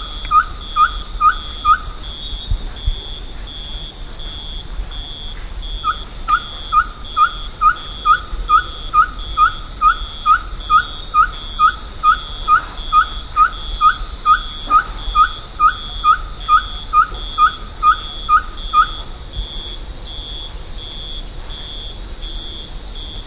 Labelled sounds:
Ferruginous Pygmy Owl (Glaucidium brasilianum)
- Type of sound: song